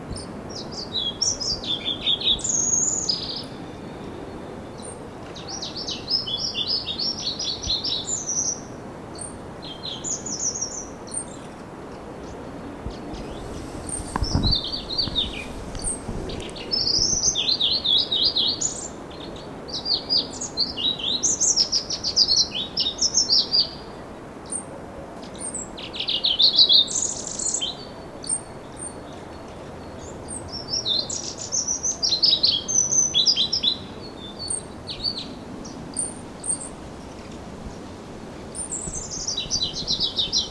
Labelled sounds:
Pallas's Leaf Warbler (Phylloscopus proregulus)
- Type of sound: song